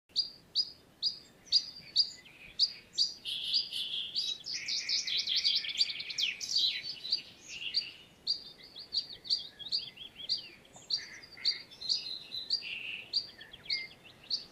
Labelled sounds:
European Pied Flycatcher (Ficedula hypoleuca)
- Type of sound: call
- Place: Oder-Spree (near Spreenhagen), Brandenburg, Germany
- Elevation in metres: 40
- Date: 2016-04-24 05:20